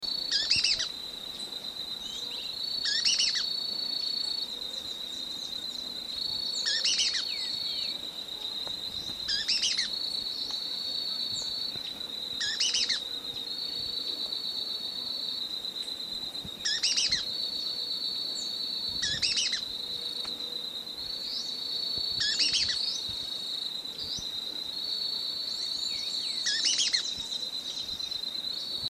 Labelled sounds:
Mouse-colored Tyrannulet (Phaeomyias murina)
- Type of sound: song
- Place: Viçosa, Minas Gerais, Brazil
- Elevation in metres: 800
- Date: 2013-07-18 08:30